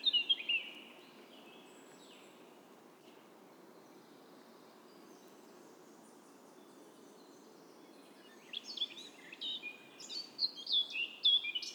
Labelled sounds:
Eurasian Blackcap (Sylvia atricapilla)